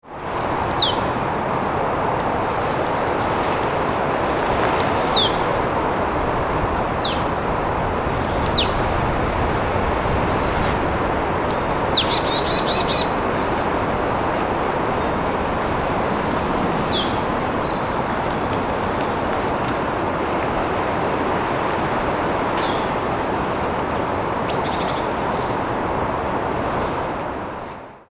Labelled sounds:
Marsh Tit (Poecile palustris)
- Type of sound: alarm call, call
- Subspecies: dresseri
- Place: Whytham Woods, United Kingdom
- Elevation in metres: 170
- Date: 2014-02-22 12:00
- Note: Bird chased by two blue tits towards end of cut